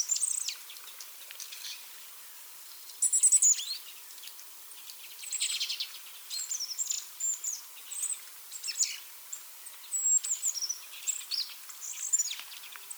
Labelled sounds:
Goldcrest (Regulus regulus)